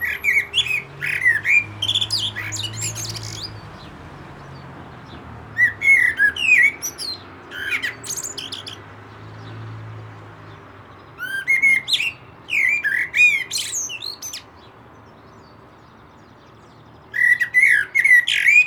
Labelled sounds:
Common Blackbird (Turdus merula)
- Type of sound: song